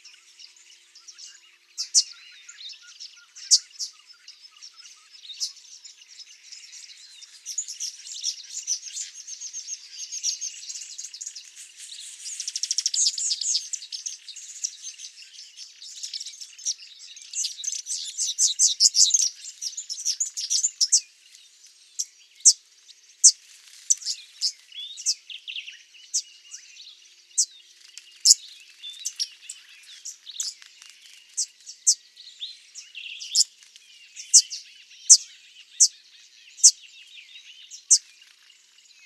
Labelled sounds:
Southern Red Bishop (Euplectes orix)
- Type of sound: song